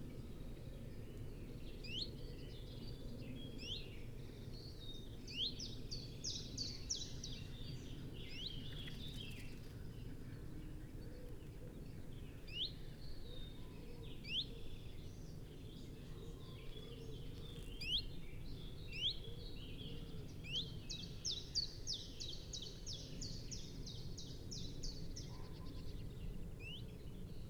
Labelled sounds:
Common Chiffchaff (Phylloscopus collybita)